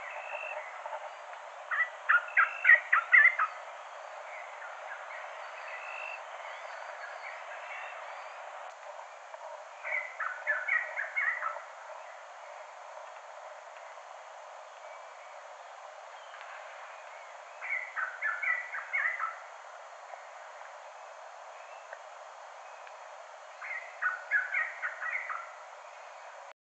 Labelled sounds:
Stripe-faced Greenbul (Arizelocichla striifacies)
- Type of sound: song
- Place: Wumingu (near Wundanyi), Wundanyi, Taita-Taveta County, Kenya
- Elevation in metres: 1800
- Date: 2022-04-20 08:00
- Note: song, file put together from two different recordings at the same site